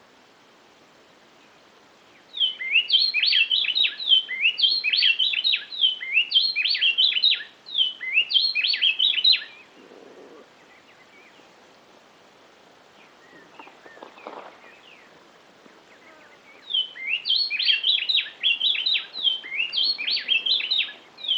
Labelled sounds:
Speckle-breasted Wren (Pheugopedius sclateri)
- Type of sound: song
- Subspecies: sclateri
- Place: Tamborapa, Cajamarca, Peru
- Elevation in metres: 500
- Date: 2013-08-04 07:30
- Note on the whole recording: In dry forest. Same bird as XC175879 and XC175880 a minute later